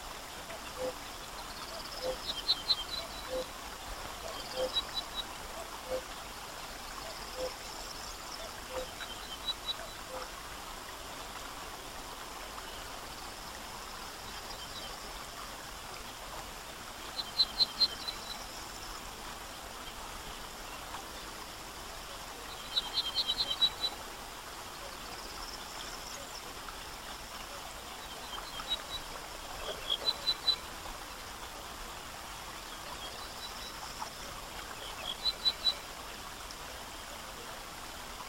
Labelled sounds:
Common Cuckoo (Cuculus canorus)
- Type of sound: song